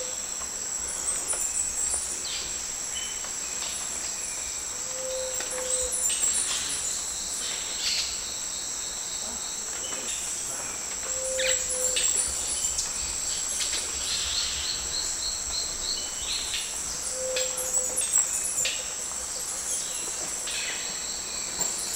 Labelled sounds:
Grey-chested Dove (Leptotila cassinii)
- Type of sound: call